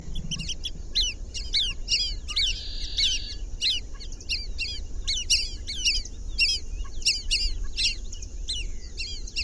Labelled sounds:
Black-bellied Whistling Duck (Dendrocygna autumnalis)
- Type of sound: flight call
- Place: Minatitlan, refineria de SAnta Alejandrina, Veracruz, Mexico
- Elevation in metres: 40
- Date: 2015-07-28 07:00
- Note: wildtronics, 4 birds passing through